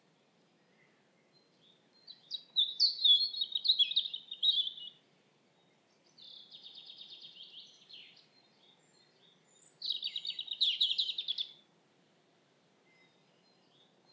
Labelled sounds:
European Robin (Erithacus rubecula)
- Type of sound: song
- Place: Oder-Spree (near Spreenhagen), Brandenburg, Germany
- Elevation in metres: 40
- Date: 2022-06-05 04:36